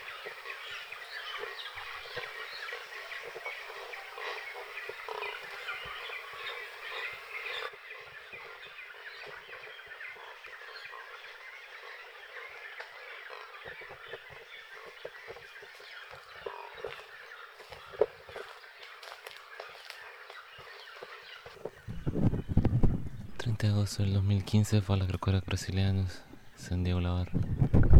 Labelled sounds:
Neotropic Cormorant (Nannopterum brasilianum)
- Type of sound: call